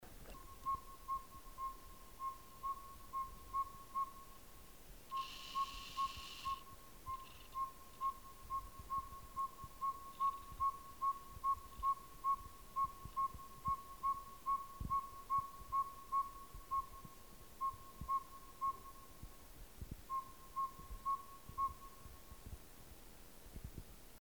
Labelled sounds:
Northern Saw-whet Owl (Aegolius acadicus)
- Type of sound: song
- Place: La Corona Arriba, Sierra San Pedro Martir, Baja California, Mexico
- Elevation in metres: 2400
- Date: 2006-05-09
- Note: 1st cut